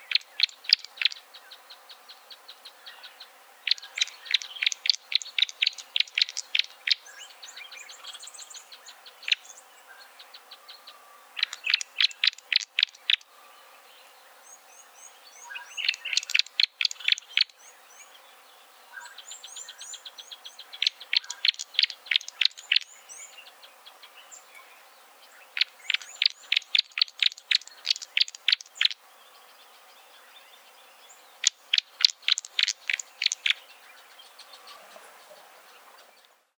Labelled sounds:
Grey-backed Camaroptera (Camaroptera brevicaudata)
- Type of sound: song